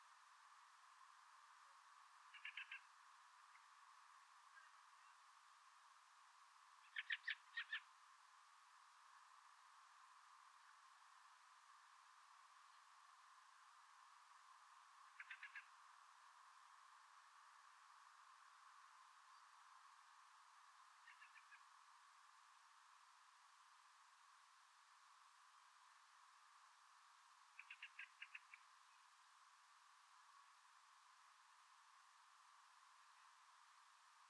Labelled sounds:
Fieldfare (Turdus pilaris)
- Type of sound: flight call, nocturnal flight call
- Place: Arrondissement de Caen (near Feuguerolles-Bully), Calvados, Normandie, France
- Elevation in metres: 60
- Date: 2022-02-17 22:13